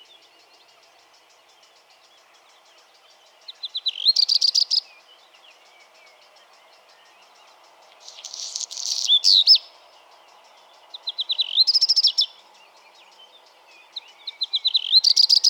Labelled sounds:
Black Redstart (Phoenicurus ochruros)
- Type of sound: song